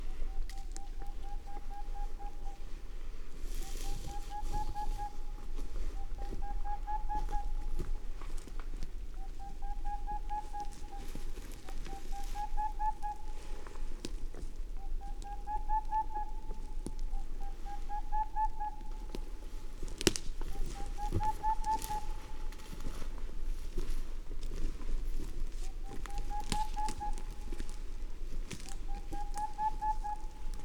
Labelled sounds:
Boreal Owl (Aegolius funereus)
- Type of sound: call
- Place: Gmina Białowieża (near Białowieża), Hajnówka County, Podlaskie Voivodeship, Poland
- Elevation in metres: 150
- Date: 2014-05-14 22:42